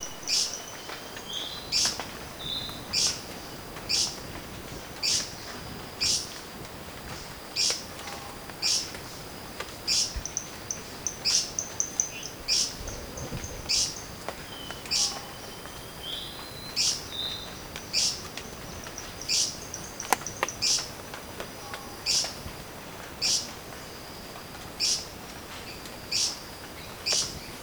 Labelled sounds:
White-whiskered Hermit (Phaethornis yaruqui)
- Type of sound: song
- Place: Reserva Natural río Ñambí, Vereda el Barro, Altaquer, Barbacoas, Nariño., Colombia
- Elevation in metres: 1100
- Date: 2014-01-30 16:52
- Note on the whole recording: In lek. Distance: 7 m to mic. ID accurancy: 100%. Habitat: Low montane rain forest. Code: NAMBI _1559. TASCAM DR 100 MKII with Sennheiser ME 66